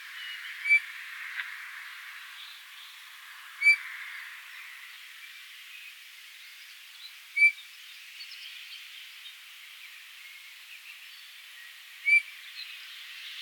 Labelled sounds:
Eurasian Bullfinch (Pyrrhula pyrrhula)
- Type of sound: call, song
- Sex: male
- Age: adult
- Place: Groningen, Groningen, Groningen, Netherlands
- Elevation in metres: 10
- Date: 2020-06-22 21:30